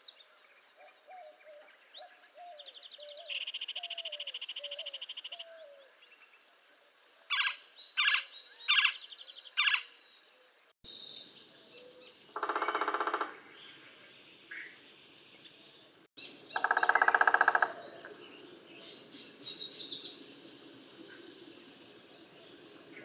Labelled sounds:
Gila Woodpecker (Melanerpes uropygialis)